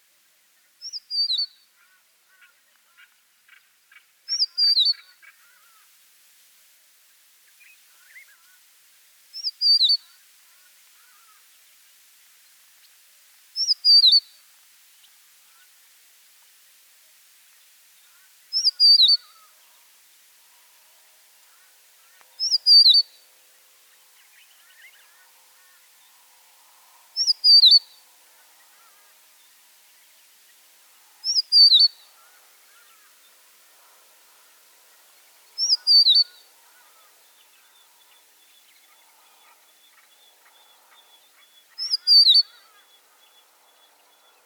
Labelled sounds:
Rufous-naped Lark (Mirafra africana)
- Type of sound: song